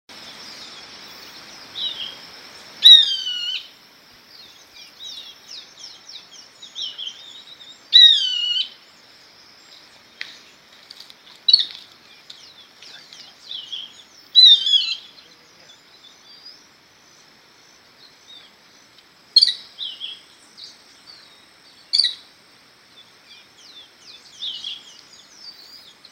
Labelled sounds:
Blackish Rail (Pardirallus nigricans)
- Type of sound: call
- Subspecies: caucae
- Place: Montezuma Peak Road, Pueblo Rico, Risaralda, W Andes - Tatama National Park, Colombia
- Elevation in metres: 1350
- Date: 2016-04-11 17:00
- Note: Calls of an adult to two smallish young. On a tiny, reed-choked fishpond